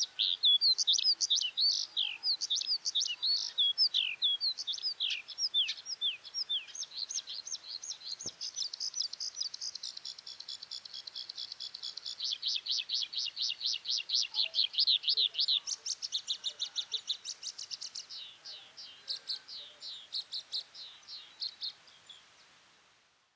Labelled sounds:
Oriental Skylark (Alauda gulgula)
- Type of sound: song